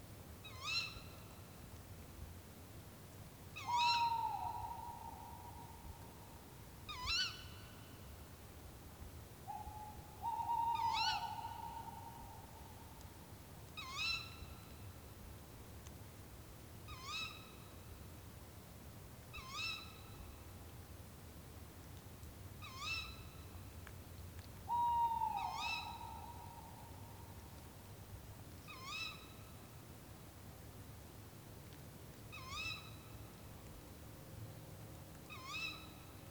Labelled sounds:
Tawny Owl (Strix aluco)